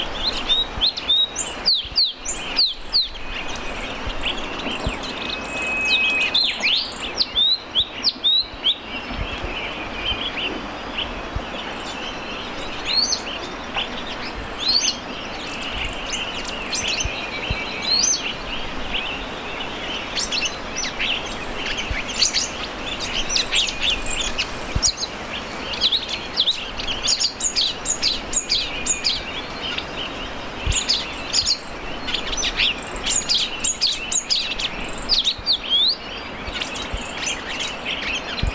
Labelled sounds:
Greyish-crowned Leafbird (Chloropsis lazulina)
- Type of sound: song
- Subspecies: melliana
- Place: Ng Tung Chai, Tai Po, Hong Kong, China
- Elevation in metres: 260
- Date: 2017-03-05 10:30
- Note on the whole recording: 3 birds together (male and 2 females)